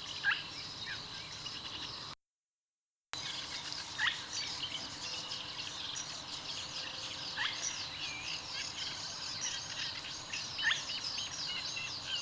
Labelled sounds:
Spotted Crake (Porzana porzana)
- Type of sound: song